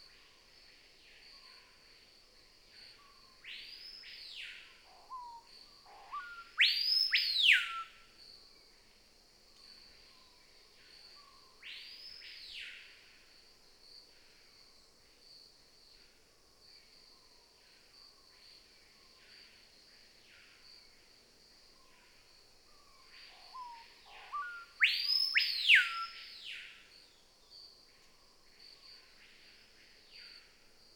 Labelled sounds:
Screaming Piha (Lipaugus vociferans)
- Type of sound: song